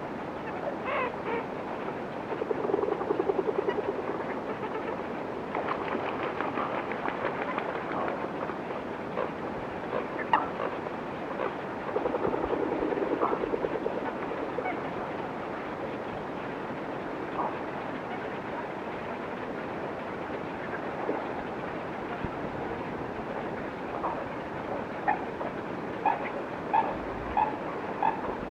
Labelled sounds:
American Coot (Fulica americana)
- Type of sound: call